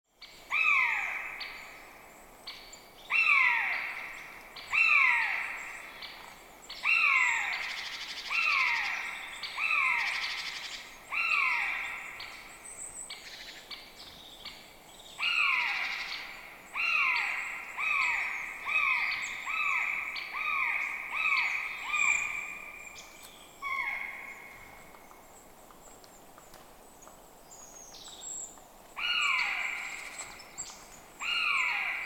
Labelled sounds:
Common Buzzard (Buteo buteo)
- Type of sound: call, flight call
- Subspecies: buteo
- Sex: female, male
- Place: Gmina Stary Brus (near Kołacze), włodawski, lubelskie, Poland
- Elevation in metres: 160
- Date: 2021-01-03 11:00